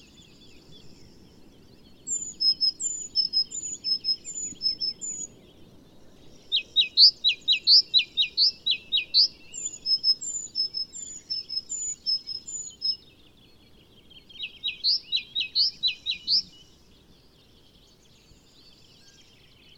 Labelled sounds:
Great Tit (Parus major)
- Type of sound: song